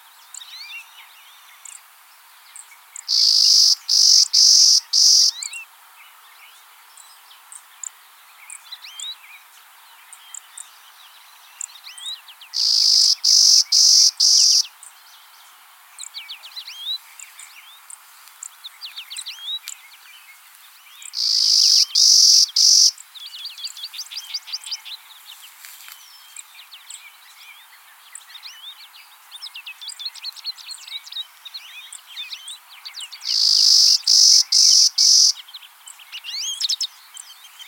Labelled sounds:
Clay-colored Sparrow (Spizella pallida)
- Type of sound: song